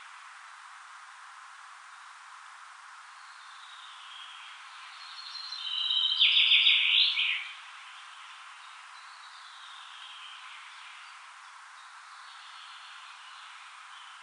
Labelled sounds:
Common Chaffinch (Fringilla coelebs)
- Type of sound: song